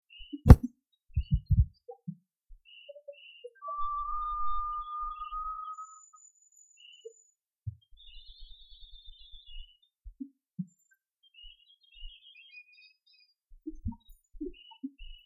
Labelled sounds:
Grey-legged Tinamou (Crypturellus duidae)
- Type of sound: song
- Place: Putumayo Province, Loreto, Peru
- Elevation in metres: 170
- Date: 2017-09-01 07:25
- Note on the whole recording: La grabación fue amplificada porque la grabación sin editar es inaudible . El hábitat fue un bosque de turbera. . El ave se encontraba vocalizando y movilizándose en el área . No se pudo determinar el plumaje, sexo y otras características físicas. . Existieron otros dos individuos vocalizando en el área